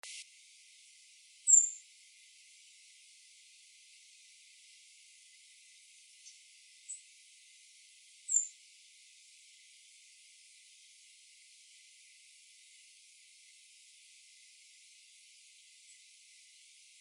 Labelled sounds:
Eurasian Treecreeper (Certhia familiaris)
- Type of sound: call
- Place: Augsburg, Siebenbrunn-Süd north, Germany
- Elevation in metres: 500
- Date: 2017-10-13 08:00